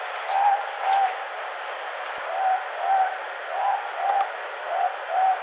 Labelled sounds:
Morepork (Ninox novaeseelandiae)
- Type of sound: call
- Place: Sandspit, Auckland, Auckland, New Zealand
- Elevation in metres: 60
- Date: 2013-01-10 18:00
- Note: Distant pair of birds. High pass filtering and amplification used